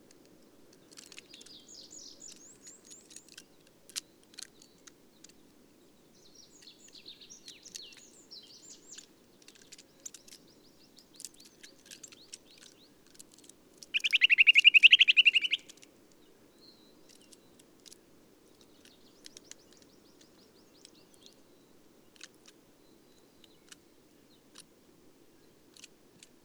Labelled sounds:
Eurasian Nuthatch (Sitta europaea)